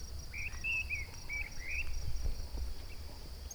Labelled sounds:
Streamer-tailed Tyrant (Gubernetes yetapa)
- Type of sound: song
- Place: Haras Nacional, Teresópolis, Rio de Janeiro, Brazil
- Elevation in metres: 850
- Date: 2020-07-05 09:45